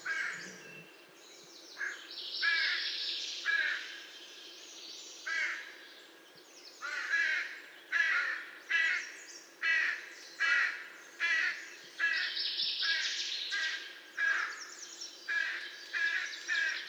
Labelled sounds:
American Crow (Corvus brachyrhynchos)
- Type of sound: call